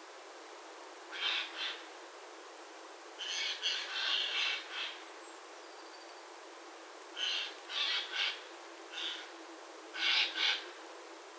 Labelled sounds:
Eurasian Jay (Garrulus glandarius)
- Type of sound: call